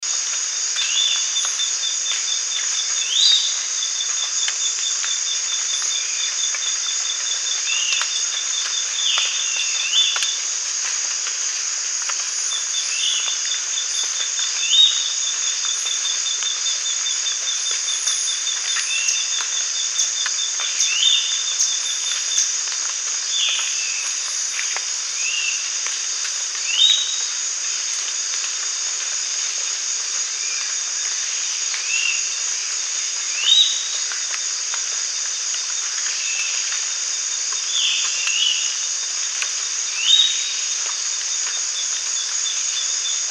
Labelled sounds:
Zimmer's Flatbill (Tolmomyias assimilis)
- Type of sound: dawn song, song
- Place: Amazonia Lodge, Manu, Madre de Dios, Peru
- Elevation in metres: 500
- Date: 2018-05-30 06:36
- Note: Bird high up in a tree, and not moving. Rather dark still. Presumably this species